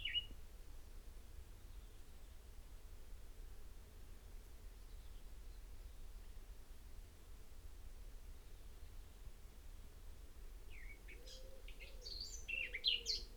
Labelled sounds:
Eurasian Blackcap (Sylvia atricapilla)
- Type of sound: song